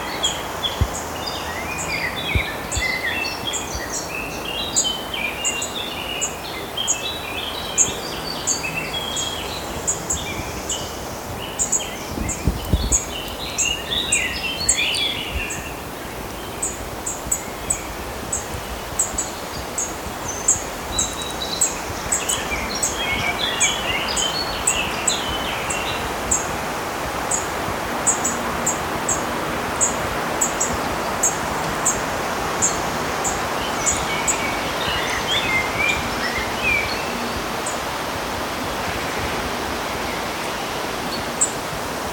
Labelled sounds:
Hawfinch (Coccothraustes coccothraustes)
- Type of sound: alarm call, begging call
- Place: Änggårdsbergen, Mölndal, Mölndal Municipality, Västra Götalands län, Sweden
- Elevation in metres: 50
- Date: 2021-06-13 13:00
- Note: an adult feeding a juvenile. recorded with videomic me and a FP2. 6 db noisereduction with audacity